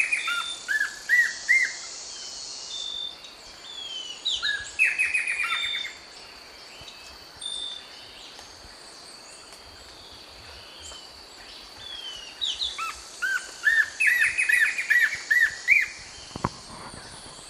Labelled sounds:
Blackish Antbird (Cercomacroides nigrescens)
- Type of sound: song